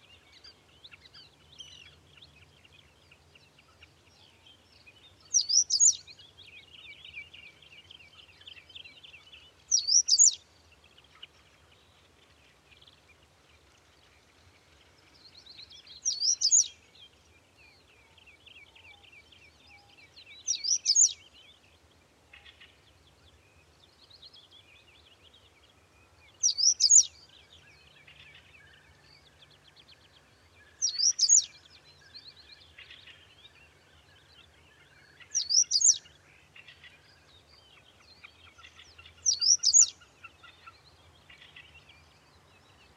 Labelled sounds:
Citrine Wagtail (Motacilla citreola)
- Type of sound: song